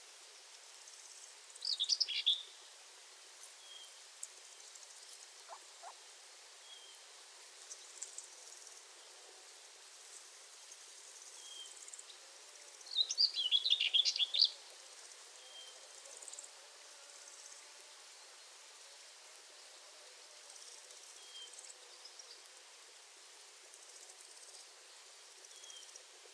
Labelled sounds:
Common Whitethroat (Curruca communis)
- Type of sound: song